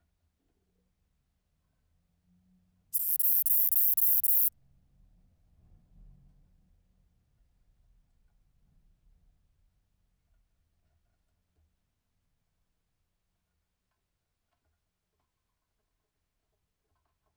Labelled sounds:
Apennine Saddle Bush-cricket (Ephippiger perforatus)
- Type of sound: calling song
- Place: Alberese, Monte dell'Uccellini, Poggia bianca, loc1, Italy
- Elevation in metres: 20
- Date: 2001-10-02 12:15